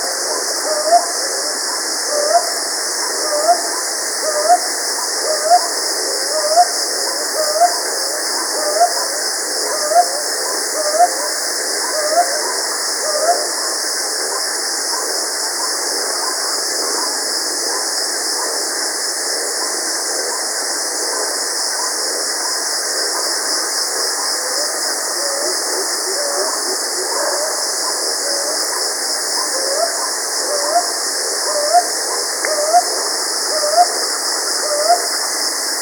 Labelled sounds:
Hume's Hawk-Owl (Ninox obscura)
- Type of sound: song